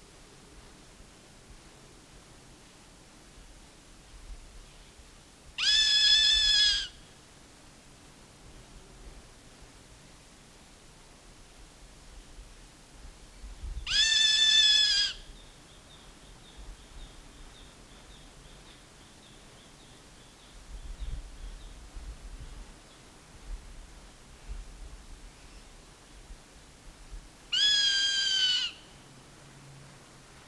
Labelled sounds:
White-throated Hawk (Buteo albigula)
- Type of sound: call